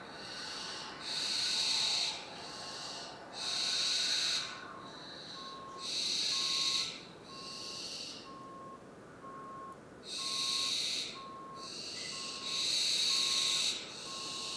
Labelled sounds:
Western Barn Owl (Tyto alba)